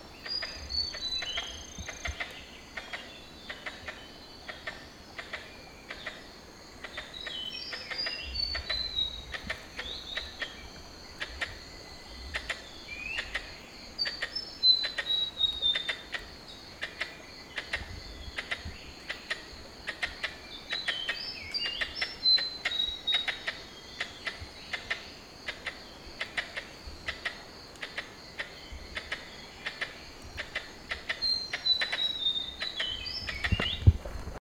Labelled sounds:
White-throated Fantail (Rhipidura albicollis)
- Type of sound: song